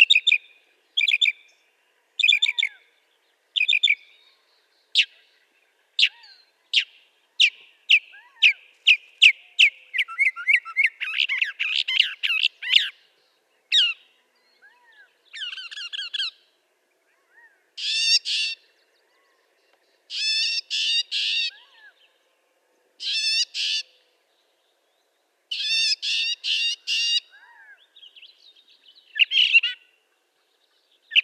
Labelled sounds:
Northern Mockingbird (Mimus polyglottos)
- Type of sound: song